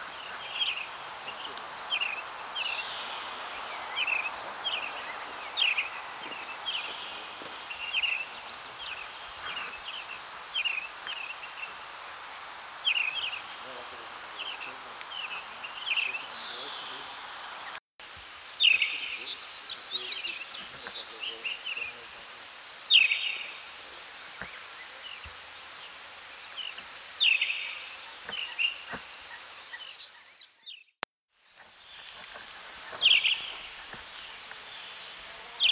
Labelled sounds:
Blackstart (Oenanthe melanura)
- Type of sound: song